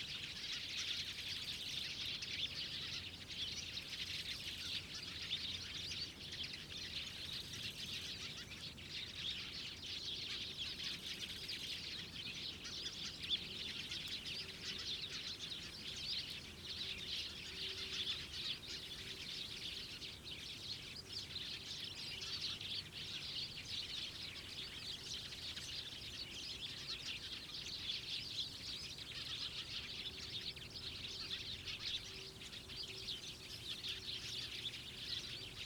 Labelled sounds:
Eurasian Tree Sparrow (Passer montanus)
- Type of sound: call